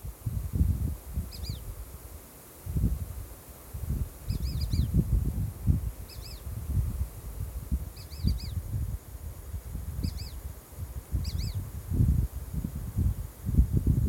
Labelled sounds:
Shikra (Accipiter badius)